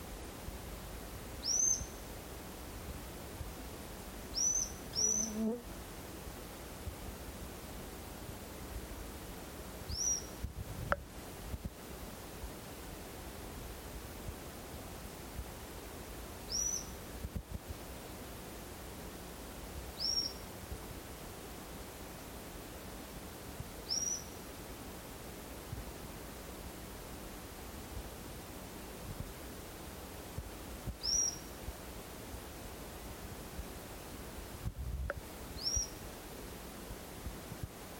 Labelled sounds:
Eurasian Pygmy Owl (Glaucidium passerinum)
- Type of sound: begging call
- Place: Orrböle, Vännäs, Västerbotten County, Sweden
- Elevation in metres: 140
- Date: 2013-08-20 21:37
- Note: Assumed an independent juvenile, transition between begging calls of young and female type begging call, but not confirmed from visual observation (quite dark). First heard a bit away in the wood edge, then lured by mimicking the song, the bird came close by sitting in a garden